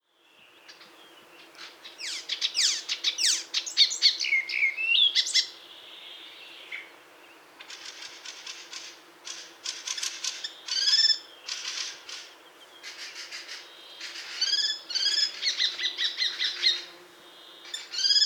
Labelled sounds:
Icterine Warbler (Hippolais icterina)
- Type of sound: song
- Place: Sandvika, Lierne, Trøndelag, Norway
- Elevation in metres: 480
- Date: 2021-05-30 10:20
- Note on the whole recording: Imitations : Woodcock (Scolopax Rusticola) 0:28 - Siskin (Spinus Spinus) 0:36 - Brambling (Fringilla Mintifringilla) 0:54 - Willow warbler (Phylloscopus Trochilus) 0:55 - Greenshank (Tringa Nebularis) 1:51